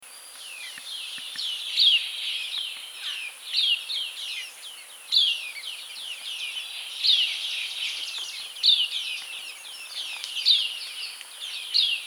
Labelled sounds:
Broad-ringed White-eye (Zosterops eurycricotus)
- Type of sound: call
- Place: Arusha National Park, road above Fig Tree, Arusha Region, Tanzania
- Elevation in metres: 2000
- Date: 2017-11-10 08:04
- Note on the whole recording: A probable split